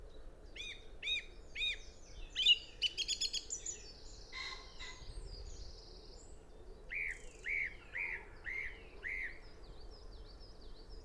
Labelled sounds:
Song Thrush (Turdus philomelos)
- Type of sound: song
- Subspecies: clarkei
- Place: Ryedale District, (near West Lutton), North Yorkshire, England, United Kingdom
- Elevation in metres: 100
- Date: 2019-03-31 06:47